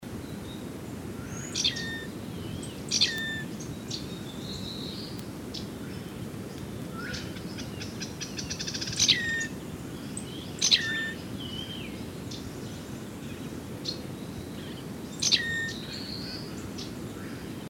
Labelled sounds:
Black-and-white Tanager (Conothraupis speculigera)
- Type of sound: song
- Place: Loja: Tambo Negro 10 km E Macará, Ecuador
- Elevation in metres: 650
- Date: 1991-03-10 08:15